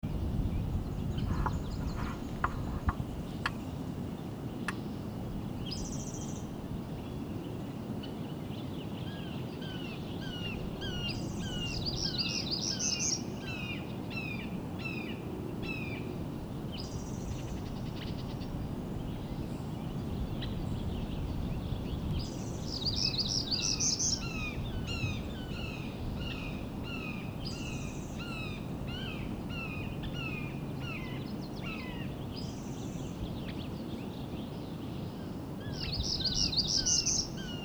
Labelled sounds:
Northern Parula (Setophaga americana)
- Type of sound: song
- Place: Sacramento Bypass, Yolo County, California, United States
- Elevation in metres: 10
- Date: 2015-06-29 08:30
- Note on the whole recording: out-of-range bird in riparian corridor